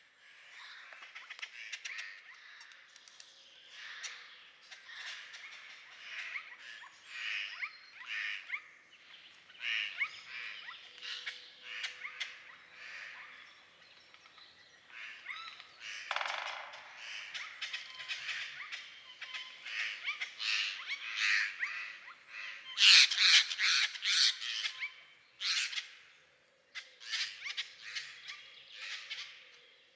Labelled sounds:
Eurasian Jay (Garrulus glandarius)
- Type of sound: interaction calls, nuptial period
- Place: Chassey, Côte-d'Or, Bourgogne-Franche-Comté, France
- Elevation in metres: 340
- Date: 2023-04-04 08:30